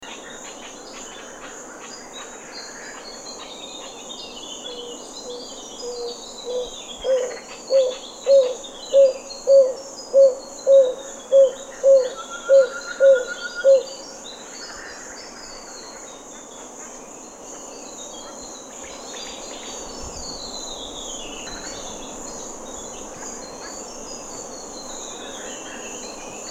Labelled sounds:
Narina Trogon (Apaloderma narina)
- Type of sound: song
- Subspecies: narina
- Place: Mokwazi Forest, nr Chibaka, Nkhata Bay, Northern Region, Malawi
- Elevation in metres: 600
- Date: 2015-12-03 08:54
- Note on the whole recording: Same individual as XC364952, XC364962